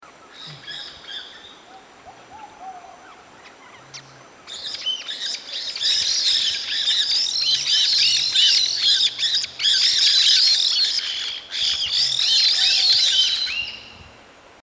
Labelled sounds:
White-bellied Parrot (Pionites leucogaster)
- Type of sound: flight call
- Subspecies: xanthurus
- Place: Novo Progresso, State of Pará, Brazil
- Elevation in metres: 260
- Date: 2019-06-18 07:30